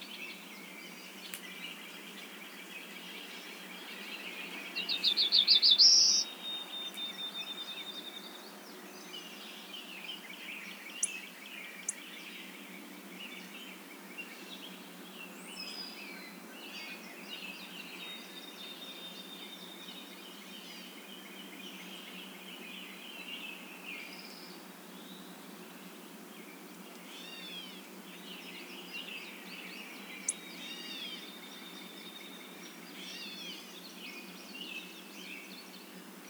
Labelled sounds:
Black-throated Blue Warbler (Setophaga caerulescens)